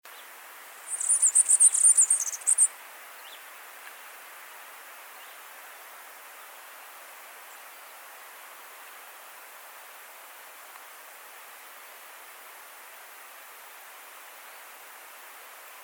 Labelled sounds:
Slaty Finch (Haplospiza rustica)
- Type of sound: song
- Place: Sacramento Alto, La Paz, BO, Bolivia
- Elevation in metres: 2500
- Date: 2001-09-19 08:30
- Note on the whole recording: Natural counter-singing males (same as in XC145039) on opposite sides of road on steep slope (sitting <1m). At 0:47, I believe the extended song was given in flight. No seeding bamboo seen at this site